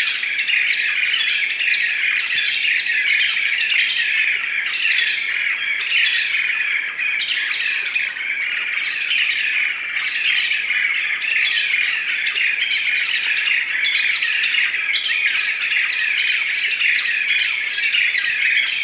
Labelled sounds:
Black Nunbird (Monasa atra)
- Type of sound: song